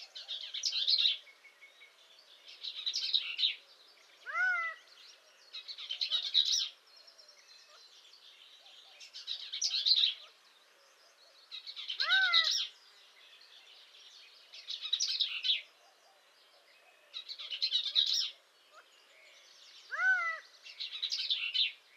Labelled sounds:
Bell's Vireo (Vireo bellii)
- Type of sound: song